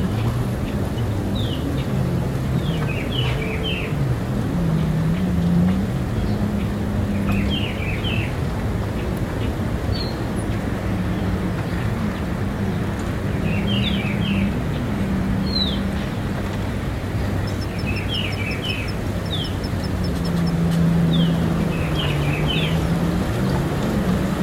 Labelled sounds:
Rufous-browed Peppershrike (Cyclarhis gujanensis)
- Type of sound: song